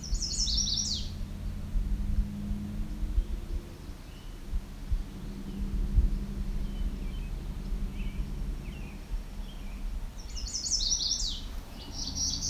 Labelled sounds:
Black-throated Blue Warbler (Setophaga caerulescens)
- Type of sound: song